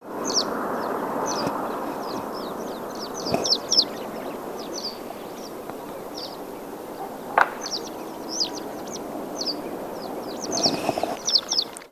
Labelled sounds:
Western Yellow Wagtail (Motacilla flava)
- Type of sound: song
- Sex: male
- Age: adult
- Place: Salekhard, Priuralsky District, Yamalo-Nenetskiy, Russian Federation
- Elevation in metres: 10
- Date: 2018-06-07 11:00
- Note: Male with faint supercilium